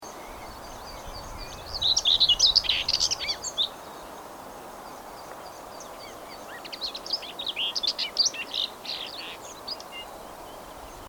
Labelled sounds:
Common Whitethroat (Curruca communis)
- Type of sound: song
- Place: Tuusula, Ristikytö, Finland
- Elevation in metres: 50
- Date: 2011-06-16